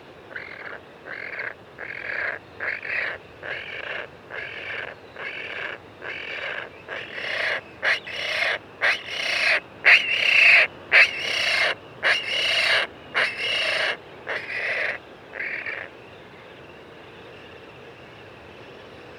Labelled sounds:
Cassin's Auklet (Ptychoramphus aleuticus)
- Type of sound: song